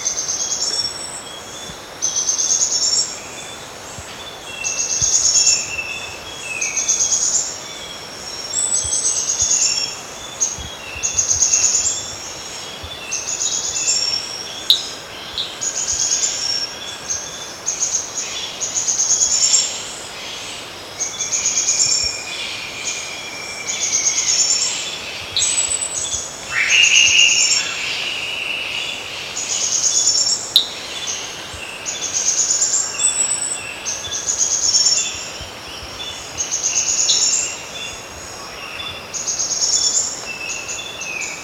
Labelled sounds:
Plain Xenops (Xenops minutus)
- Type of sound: song